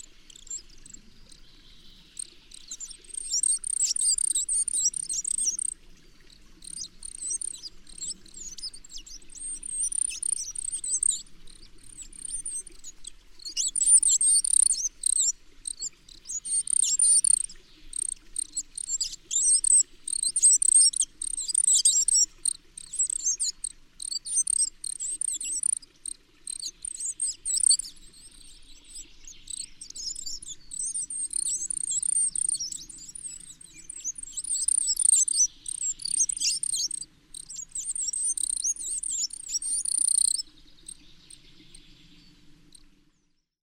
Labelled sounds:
Coal Tit (Periparus ater)
- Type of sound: subsong